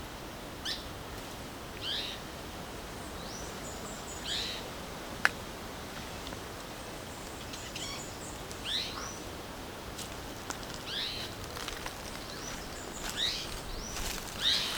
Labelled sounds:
Lesser Kiskadee (Philohydor lictor)
- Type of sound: Song?